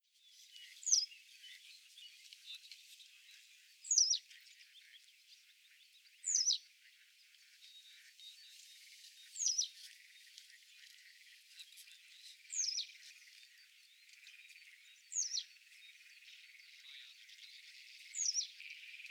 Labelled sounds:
Citrine Wagtail (Motacilla citreola)
- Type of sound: call
- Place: Gießen (near Hungen), Gießen, Hessen, Germany
- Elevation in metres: 130
- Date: 2020-04-27 16:00
- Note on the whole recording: high pass filter used, noisy sections removed